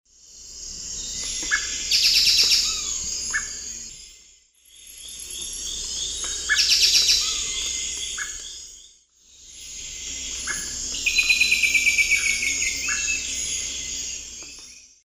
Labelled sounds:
Elegant Woodcreeper (Xiphorhynchus elegans)
- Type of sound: call, song
- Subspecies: ornatus
- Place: Sucumbíos: 'Sacha Lodge', n bank Río Napo, Ecuador
- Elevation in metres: 220